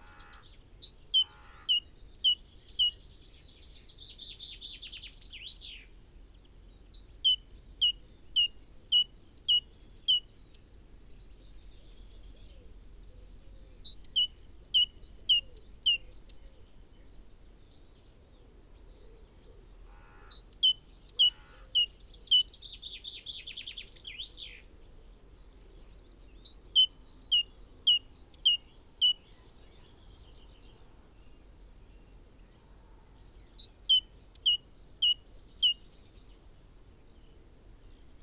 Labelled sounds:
Great Tit (Parus major)
- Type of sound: song